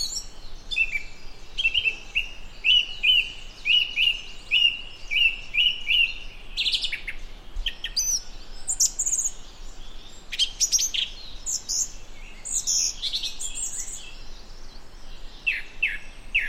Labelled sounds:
Song Thrush (Turdus philomelos)
- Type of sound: song